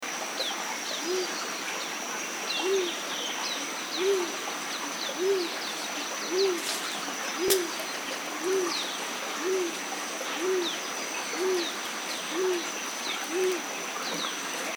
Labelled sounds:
Banded Fruit Dove (Ptilinopus cinctus)
- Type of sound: song
- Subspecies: cinctus
- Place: Alor: east of Mainang, East Nusa Tenggara, Indonesia
- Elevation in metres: 1000
- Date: 2013-10-19 11:20
- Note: Although not seen calling, this species was seen in the area from which the calling was coming. Possibly the same bird as on XC153472